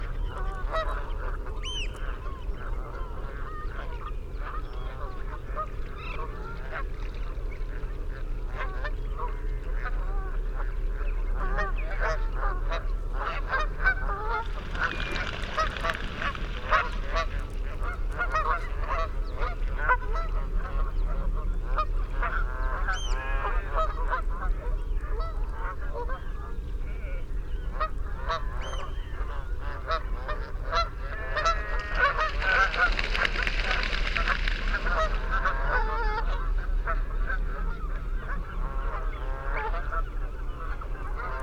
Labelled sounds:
Canada Goose (Branta canadensis)
- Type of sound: call
- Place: Suffolk Coastal District (near Gedgrave), Suffolk, England, United Kingdom
- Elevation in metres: 0
- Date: 2001-08-28